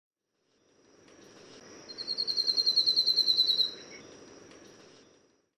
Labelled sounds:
Azure-crested Flycatcher (Myiagra azureocapilla)
- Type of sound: song
- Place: Vidawa Rainforest Hike, Vidawa, Taveuni, Fiji
- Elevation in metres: 600
- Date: 2012-06-18 08:38